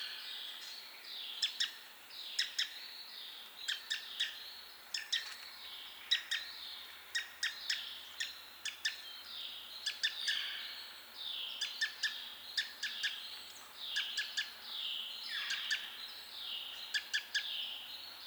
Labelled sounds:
Winter Wren (Troglodytes hiemalis)
- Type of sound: call